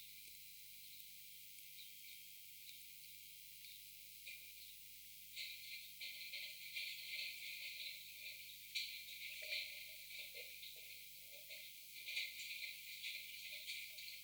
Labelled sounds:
Cyprian Plump Bush-cricket (Isophya mavromoustakisi)
- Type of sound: calling song